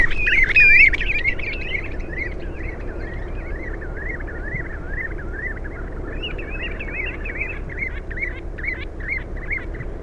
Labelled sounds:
Common Ringed Plover (Charadrius hiaticula)
- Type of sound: nocturnal flight call
- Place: Tory Island, County Donegal, County Donegal, Ireland
- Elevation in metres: 10
- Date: 2021-08-27 03:00